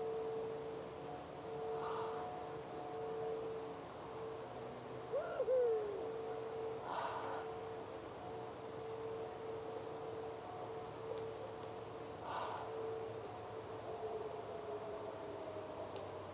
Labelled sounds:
Eurasian Eagle-Owl (Bubo bubo)
- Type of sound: song